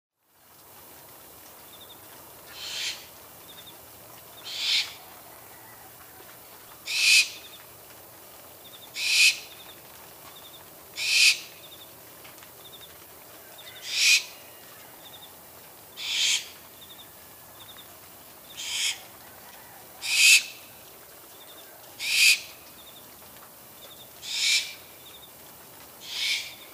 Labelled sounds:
American Barn Owl (Tyto furcata)
- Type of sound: call
- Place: Dixie Way, Scottsmoor area, Brevard County, Florida, United States
- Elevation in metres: 0
- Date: 2017-02-20 06:03
- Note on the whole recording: I understand a pair is present but I didn't look too closely as it was in a private front yard